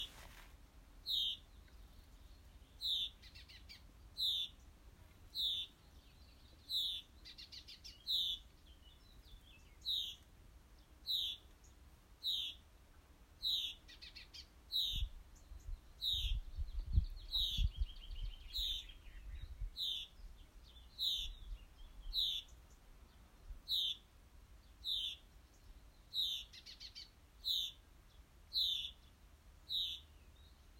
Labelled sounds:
Common Chaffinch (Fringilla coelebs)
- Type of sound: call
- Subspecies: moreletti
- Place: Terceira Island, Açores, Portugal
- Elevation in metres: 110
- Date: 2019-08-01 09:00